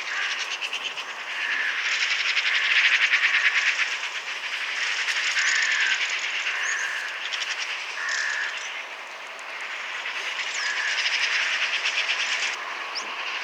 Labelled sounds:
Eurasian Magpie (Pica pica)